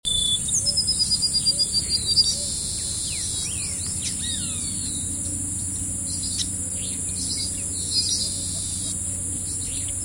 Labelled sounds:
Yellow-hooded Blackbird (Chrysomus icterocephalus)